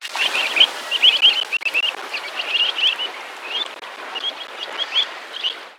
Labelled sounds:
Sharp-tailed Sandpiper (Calidris acuminata)
- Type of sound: flight call
- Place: Tuggerah Lake, New South Wales, Australia
- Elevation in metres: 0
- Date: 2015-10-01 16:00